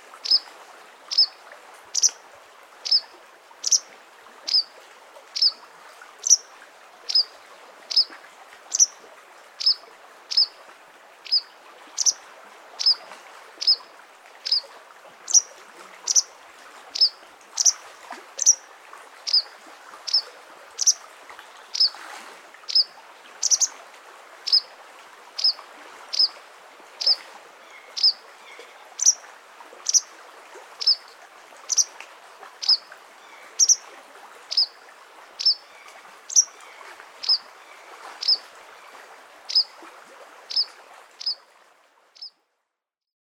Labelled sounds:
White Wagtail (Motacilla alba)
- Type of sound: alarm call